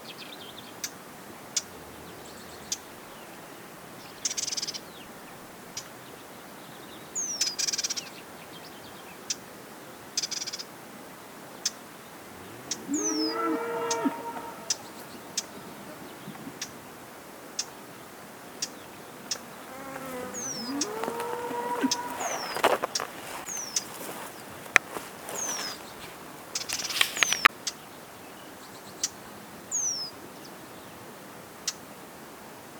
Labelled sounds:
Lesser Whitethroat (Sylvia curruca)
- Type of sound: song